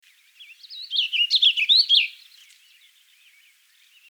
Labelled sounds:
Warbling Vireo (Vireo gilvus)
- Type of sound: song
- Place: Walker Ranch, Boulder County, Colorado, United States
- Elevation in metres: 2200
- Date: 2014-06-21 05:45
- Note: This song seems typical of the "Western" Warbling-Vireo (Vireo gilvus swainsoni[i]), expected in the mountains of western Boulder County, where this bird was audio-recorded